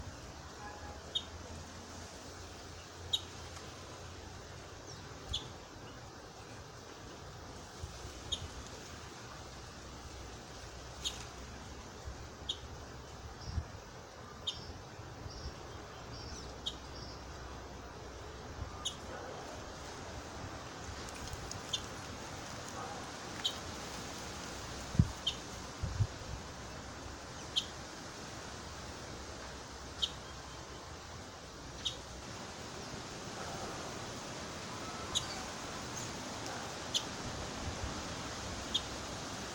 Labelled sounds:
White-lined Tanager (Tachyphonus rufus)
- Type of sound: call
- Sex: male
- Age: adult
- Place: El Valle de Antón, Coclé Province, Panama
- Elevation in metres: 600
- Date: 2021-01-25 15:00
- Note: Adult male feeding on some bananas in a tree on a windy day